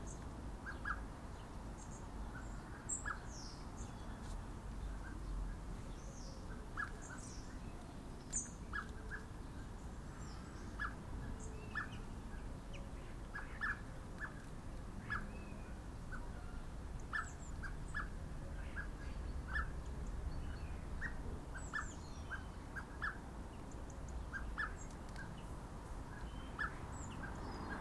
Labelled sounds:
Common Blackbird (Turdus merula)
- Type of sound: call
- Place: Bangor, North Down, Northern Ireland, United Kingdom
- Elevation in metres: 30
- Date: 2015-01-19 13:00
- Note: The recording documents a typical winter sound made by Blackbirds that accumulate in my garden thanks to regular feeding (of dry porridge oats). Over several years this scenario has occurred: autumn migrants visit and new birds join others until as many as 15 are present and feeding on a lawn measuring just under 10m in length and 8m in width. In fact, many more than 15 Blackbirds are involved and the turnover reflects fresh winter influxes. The majority of both sexes are first-winters. Nonetheless, a basic 'pack mentality' develops and trees and hedges bordering the lawn act as safe gathering areas prior to feeding. When several Blackbirds are in the vicinity and at least one is feeding (the first to feed appears always to be silent), others are tempted to drop onto the lawn or sneak onto it from hiding places under hedges. When a few are gathered, the low parping starts. Irrespective of whether there is a handful of Blackbirds (such as 3 or 4) or up to 12, the incidence of calling seems fixed at about the same output. The sound's function might be to appease neighbours and permit several birds to feed in fairly close company and with a reasonable amount of harmony (although disputes are also common). Another possibility is that the calls themselves, if overheard by other Blackbirds, denote a feeding opportunity. Perhaps the calls serve as a kind of 'excuse me, would you mind if I joined in?' Hence the calls are given both by birds on the ground and from others that are perched or otherwise hidden but that are clearly interested in the feeding activity. Each seems independently minded but, in the quest for food, pragmatism brings several into closer-than-normal company. Somehow, the calls have a role in the behaviour. In my opinion, the calls are non-aggressive and also have no alarm value